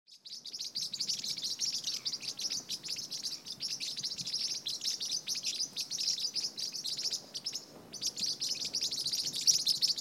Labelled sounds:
Pacific Parrotlet (Forpus coelestis)
- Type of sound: call, song
- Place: Río Boquerón, Catamayo, Loja, Ecuador
- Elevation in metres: 1200
- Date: 2015-11-18 07:30
- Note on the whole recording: Recorded in a remanent of dry forest